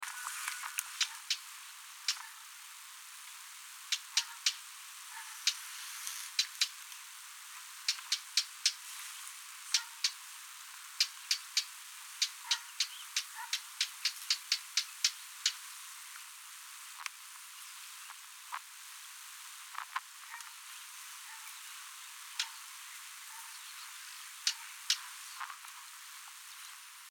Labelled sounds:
Eastern Subalpine Warbler (Curruca cantillans)
- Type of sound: call
- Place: Crossroads (near Quendale), Shetland Islands, Scotland, United Kingdom
- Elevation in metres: 30
- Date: 2019-10-17 15:30